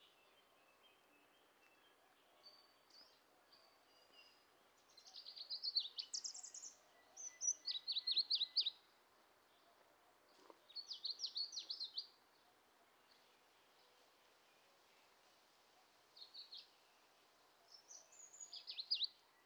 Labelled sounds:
Pallas's Leaf Warbler (Phylloscopus proregulus)
- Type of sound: song